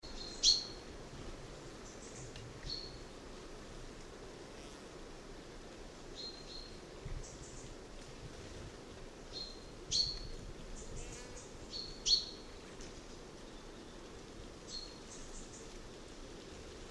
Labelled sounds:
European Robin (Erithacus rubecula)
- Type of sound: alarm call, call
- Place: PN del Montseny, El Vallès Oriental, Barcelona, Catalonia, Spain
- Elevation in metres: 1200
- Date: 2020-11-29 14:30